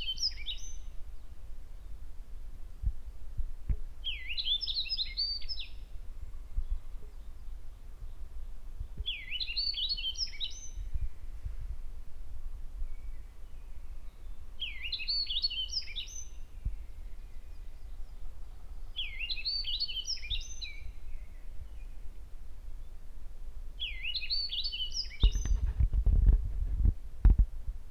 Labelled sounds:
Rustic Bunting (Emberiza rustica)
- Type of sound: song